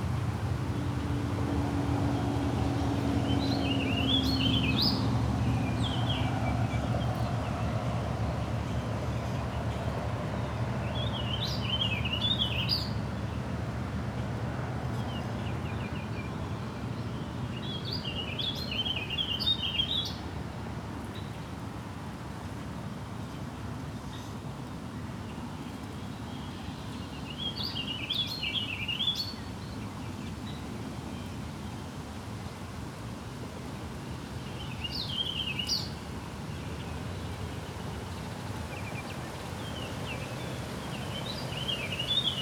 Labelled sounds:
Warbling Vireo (Vireo gilvus)
- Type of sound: song